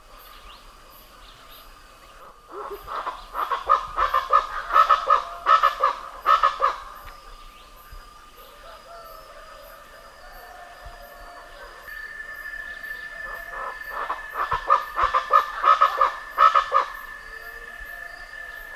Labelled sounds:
Little Chachalaca (Ortalis motmot)
- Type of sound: song
- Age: adult
- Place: Amajari, State of Roraima, Brazil
- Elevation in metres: 130
- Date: 2020-03-07 05:55